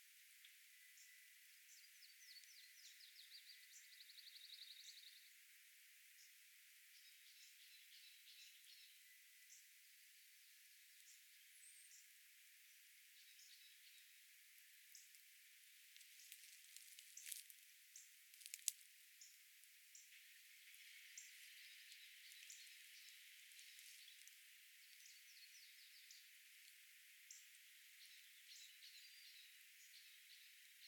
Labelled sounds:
Yellow-throated Warbler (Setophaga dominica)
- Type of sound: song